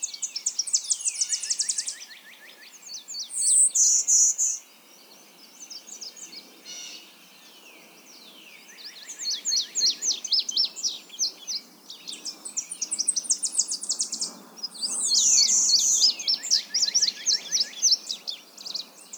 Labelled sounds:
Golden-winged Warbler (Vermivora chrysoptera)
- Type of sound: song